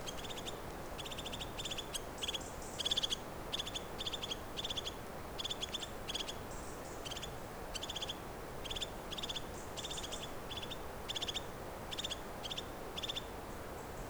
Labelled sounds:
European Crested Tit (Lophophanes cristatus)
- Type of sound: alarm call
- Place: Partizánska Ľupča, Liptovský Mikuláš, Žilinský kraj, Slovakia
- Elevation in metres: 1200
- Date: 2014-08-17 07:00
- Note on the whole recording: Not modified, no exact location, near Magurka. Two birds were alarmed at my presence in mature spruce forest